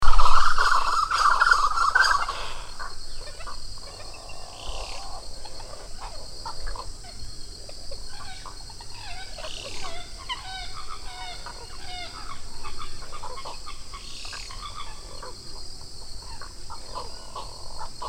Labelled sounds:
Greater Ani (Crotophaga major)
- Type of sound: call
- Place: Reserva Ecológica de Guapi Açu (REGUA), RJ, Brazil
- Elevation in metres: 30
- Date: 2014-08-15 09:18
- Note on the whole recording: Extended cut of individual calls and subsequent whinny chorus by several birds. Given from bank shrubs by wetland pond